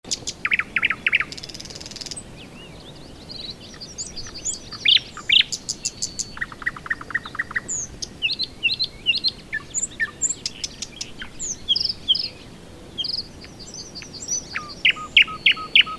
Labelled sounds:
Thrush Nightingale (Luscinia luscinia)
- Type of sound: song
- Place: Hundevænge Overdrev, Møen, Denmark
- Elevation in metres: 50
- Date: 2021-05-29 13:25